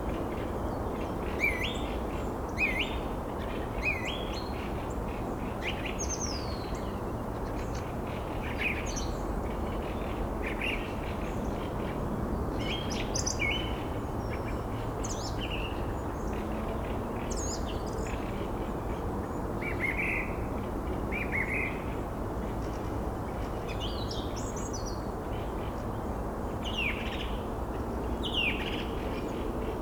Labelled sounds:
Song Thrush (Turdus philomelos)
- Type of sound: song